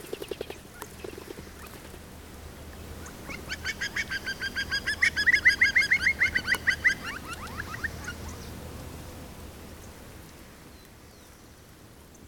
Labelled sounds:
Campo Flicker (Colaptes campestris)
- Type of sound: song
- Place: Mina Clavero, Córdoba, Argentina
- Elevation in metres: 900
- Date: 2021-10-09 08:30